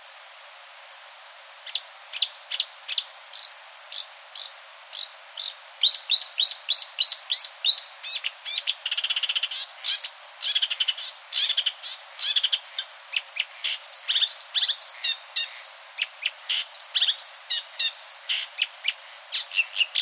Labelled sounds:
Marsh Warbler (Acrocephalus palustris)